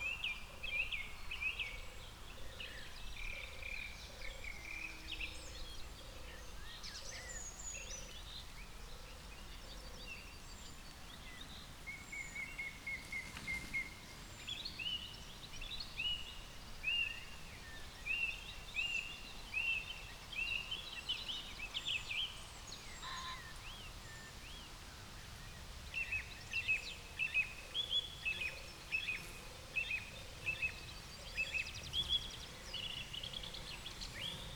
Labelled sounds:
Song Thrush (Turdus philomelos)
- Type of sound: song